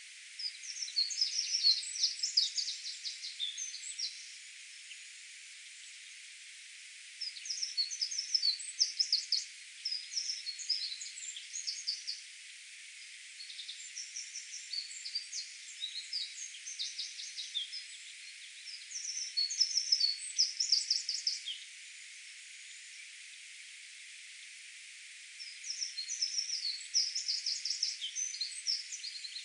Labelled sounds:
Eurasian Wren (Troglodytes troglodytes)
- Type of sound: song